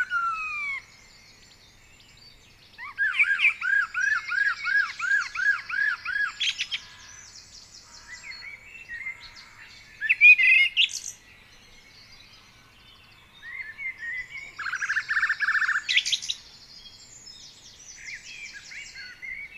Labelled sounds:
Common Blackbird (Turdus merula)